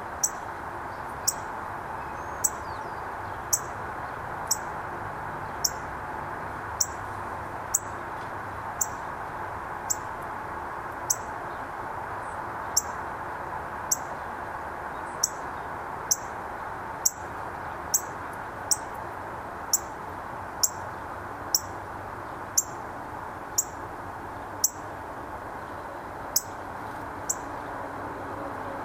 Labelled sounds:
Northern Cardinal (Cardinalis cardinalis)
- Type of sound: call